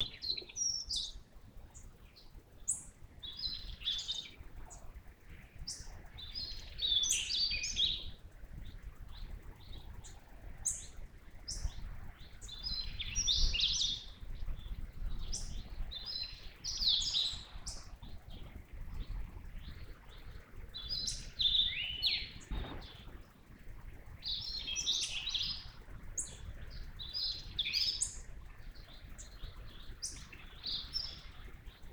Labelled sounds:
Daurian Redstart (Phoenicurus auroreus)
- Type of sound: song
- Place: Beijing, Bei Jing Shi, China
- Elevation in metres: 1100
- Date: 2023-06-03 06:00